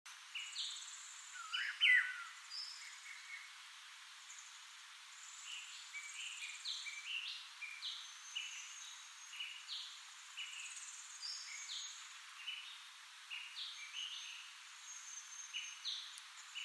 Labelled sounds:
Malayan Laughingthrush (Trochalopteron peninsulae)
- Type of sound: call, subsong
- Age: adult
- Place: Bukit Fraser, Raub, Pahang, Malaysia
- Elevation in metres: 1300
- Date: 2022-12-12 09:30